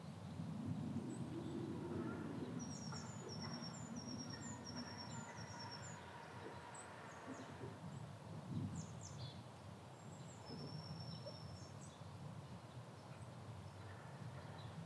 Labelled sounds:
Eurasian Blue Tit (Cyanistes caeruleus)
- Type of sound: song
- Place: Bobingen / Schwettinger -in Bayern, Germany
- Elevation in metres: 516
- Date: 2022-03-13